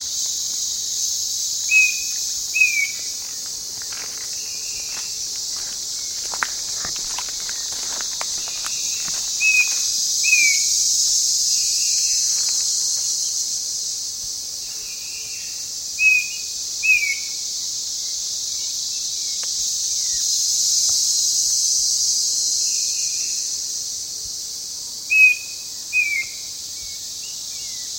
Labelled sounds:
Chestnut-backed Antbird (Poliocrania exsul)
- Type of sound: call
- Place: Pipeline Road (Camino del Oleoducto), after entrance gate; Colon Province, Panama
- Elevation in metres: 70
- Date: 2014-07-25 08:00